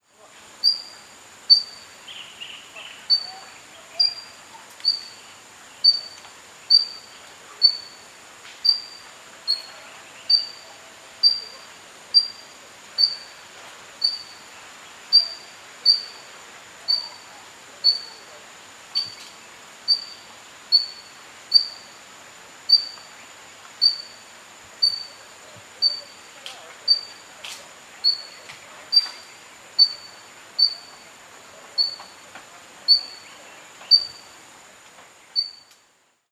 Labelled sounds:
Sakhalin Leaf Warbler (Phylloscopus borealoides)
- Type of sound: call
- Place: Central Catchment Nature Reserve, Singapore
- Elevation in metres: 60
- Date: 2019-01-01 16:00